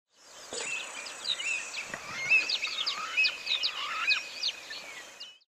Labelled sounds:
Ground Woodpecker (Geocolaptes olivaceus)
- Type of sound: call
- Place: Sani Pass road, Kwazulu-Natal, South Africa
- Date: 2014-10-28 09:00